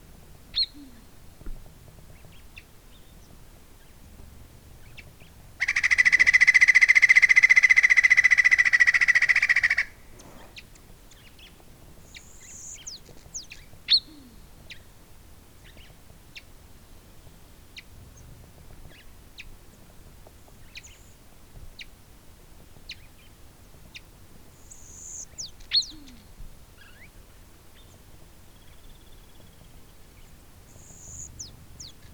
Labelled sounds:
Andean Flicker (Colaptes rupicola)
- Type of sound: song
- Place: Caracollo, La Paz, BO, Bolivia
- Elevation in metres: 3900
- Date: 2005-11-12 06:30
- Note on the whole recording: Habitat: Xerophytic puna gully. Weather: Clear, sunny. Perch height: 2m. Distance to observer: 25m. Id-ed by: Sight. Sex of main vocalizer: M. Number vocalizing: 1